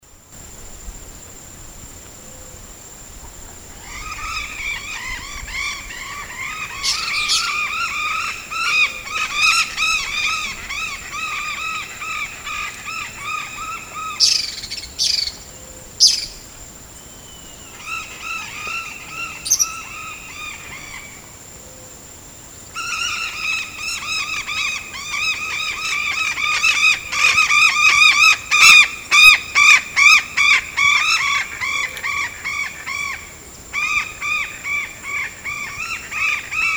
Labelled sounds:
Red-bellied Macaw (Orthopsittaca manilatus)
- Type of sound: flight call
- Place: Puerto Lopez, Meta, Colombia
- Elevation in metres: 170
- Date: 2013-03-04 09:00